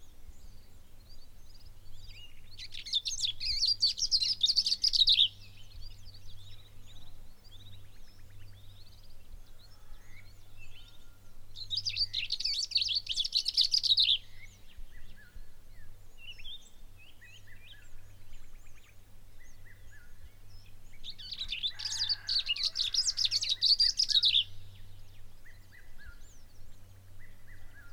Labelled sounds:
Cape Grassbird (Sphenoeacus afer)
- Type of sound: song